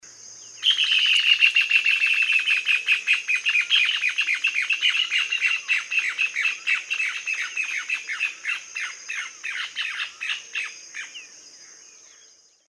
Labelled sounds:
Pale-legged Hornero (Furnarius leucopus)
- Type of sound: duet, song
- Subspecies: assimilis
- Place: Pousada Araras, Pantanal, MT, Brazil
- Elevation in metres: 120
- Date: 2003-12-04 05:00
- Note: Near PoconŽ. Seasonally flooded pasture and gallery forest